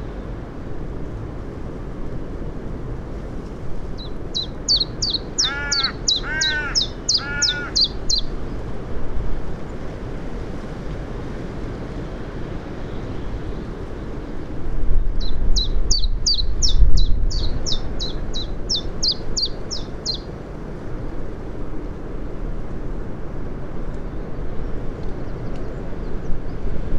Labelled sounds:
Common Chiffchaff (Phylloscopus collybita)
- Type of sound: song